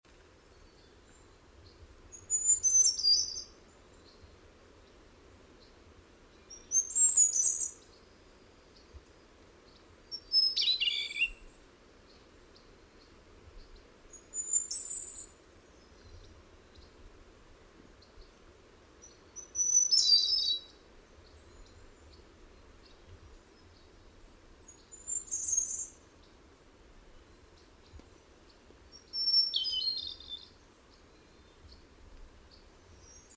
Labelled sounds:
Black-billed Nightingale-Thrush (Catharus gracilirostris)
- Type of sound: song
- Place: Volcán Irazú, Cartago, Costa Rica
- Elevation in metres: 3200
- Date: 2003-06-13 05:45